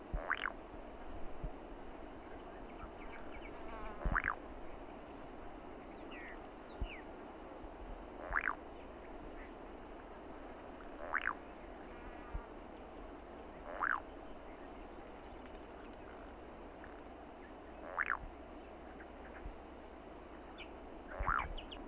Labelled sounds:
Croaking Ground Dove (Columbina cruziana)
- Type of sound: song
- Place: Chilca, Lima., Peru
- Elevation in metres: 60
- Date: 2012-12-31 17:00